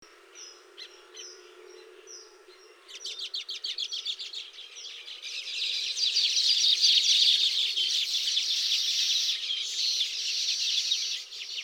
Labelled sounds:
Baya Weaver (Ploceus philippinus)
- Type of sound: call
- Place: Maina (near Curtorim), South Goa, Goa, India
- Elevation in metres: 70
- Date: 2009-05-15 07:10